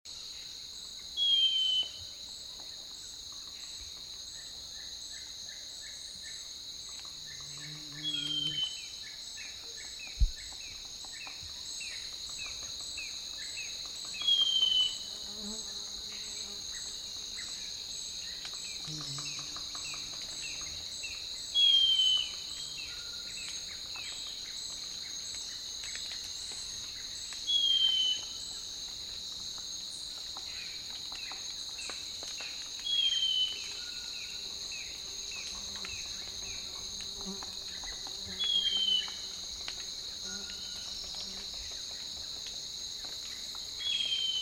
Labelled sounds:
Collared Gnatwren (Microbates collaris)
- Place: PNN Chiribiquete, mesay Alto, Colombia
- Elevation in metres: 350
- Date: 2000-01-01